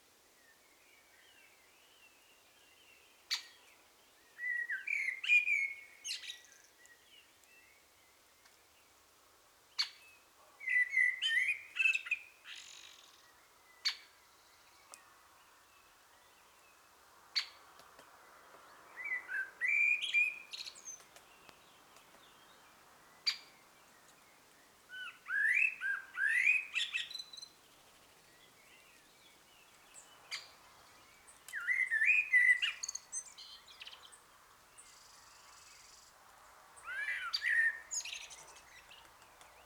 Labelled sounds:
Common Blackbird (Turdus merula)
- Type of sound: song